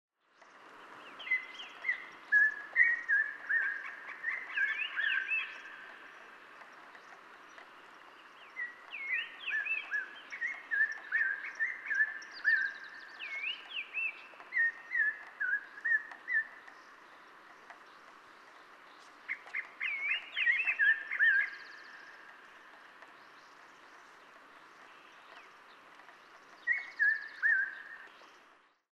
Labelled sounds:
Giant Laughingthrush (Ianthocincla maxima)
- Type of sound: song
- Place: Bei Zha Forest Reserve, Nangqian, Qinghai, China
- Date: 2019-07-14 10:30